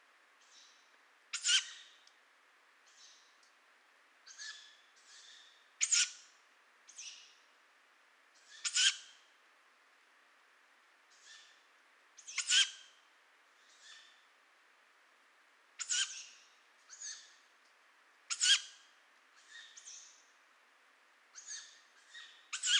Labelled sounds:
Tawny Owl (Strix aluco)
- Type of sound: begging call